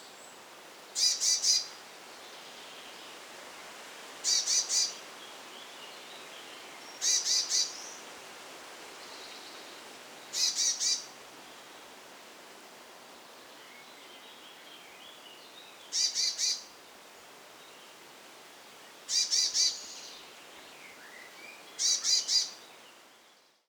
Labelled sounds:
Eurasian Blue Tit (Cyanistes caeruleus)
- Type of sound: call